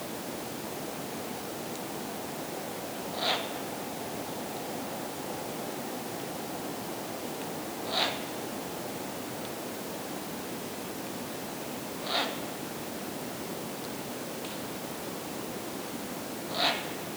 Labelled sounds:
Ural Owl (Strix uralensis)